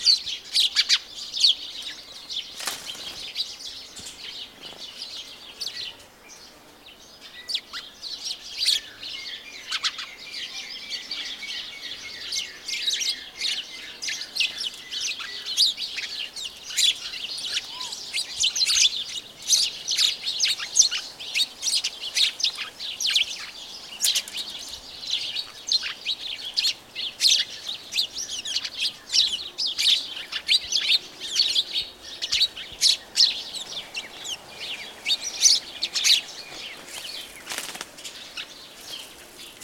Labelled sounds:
House Sparrow (Passer domesticus)
- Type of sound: call
- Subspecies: indicus
- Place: Centre for Desert & Ocean (CEDO), India
- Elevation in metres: 110
- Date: 2012-02-20 14:00